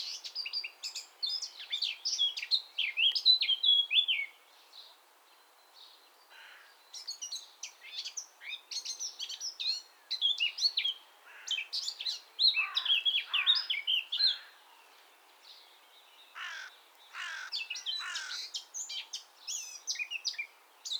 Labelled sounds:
Eurasian Blackcap (Sylvia atricapilla)
- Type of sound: song